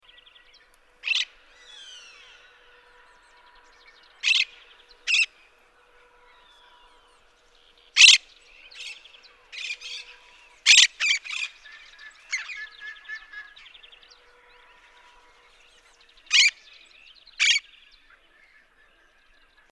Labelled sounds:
Slender-billed Parakeet (Enicognathus leptorhynchus)
- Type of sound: call
- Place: Chile Osorno, X Region, Chile
- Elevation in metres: 200
- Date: 2011-11-12 06:10